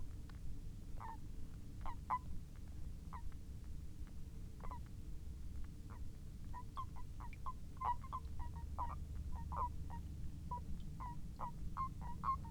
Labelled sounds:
Common Toad (Bufo bufo)
- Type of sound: advertisement call